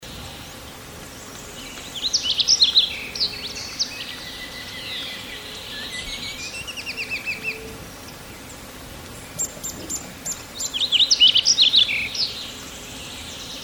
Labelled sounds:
Southern Yellowthroat (Geothlypis velata)
- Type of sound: song
- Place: Salta: Quebrada de la Horqueta 3, Argentina
- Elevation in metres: 1100
- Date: 2022-12-18 07:07
- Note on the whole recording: J. I. Areta id